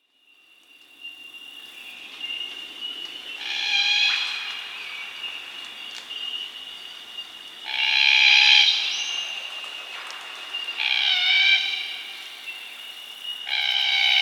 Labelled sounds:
Glossy Black Cockatoo (Calyptorhynchus lathami)
- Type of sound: call
- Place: Dharug National Park (near Gunderman), New South Wales, Australia
- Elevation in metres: 220
- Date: 2015-04-01 08:00